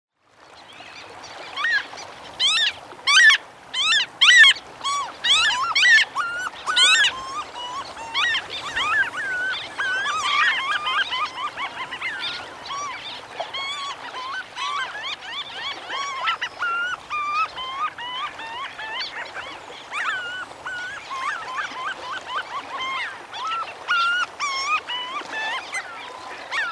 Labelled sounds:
Franklin's Gull (Leucophaeus pipixcan)
- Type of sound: call
- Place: Lostwood NWR, Burke County, North Dakota, United States
- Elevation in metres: 700
- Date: 2015-05-29 13:06
- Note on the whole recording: most on ground, flock by lake